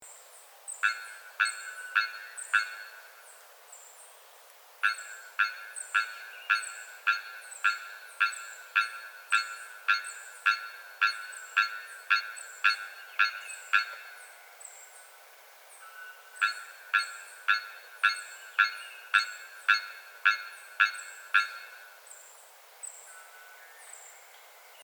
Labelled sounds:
Bearded Bellbird (Procnias averano)
- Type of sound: song
- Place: La Escalera, Sierra de Lema, Bolívar, Venezuela
- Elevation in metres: 1330
- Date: 2008-07-09 10:00